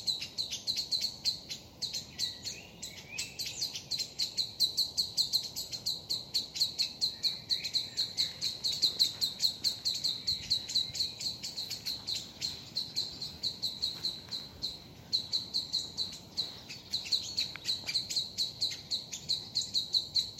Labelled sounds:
Common Blackbird (Turdus merula)
- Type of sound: alarm call